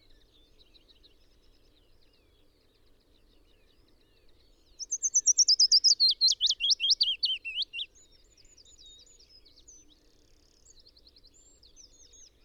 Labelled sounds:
Willow Warbler (Phylloscopus trochilus)
- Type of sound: song